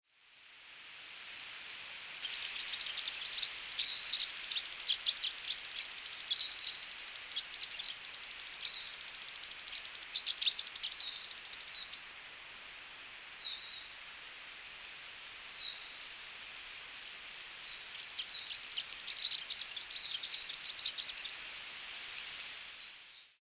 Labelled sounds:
Southern Hyliota (Hyliota australis)
- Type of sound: call, song
- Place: Samala Camp, Manu Gate North Luangwa NP, Northern Province, Zambia
- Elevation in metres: 1200
- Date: 2021-07-16
- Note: song?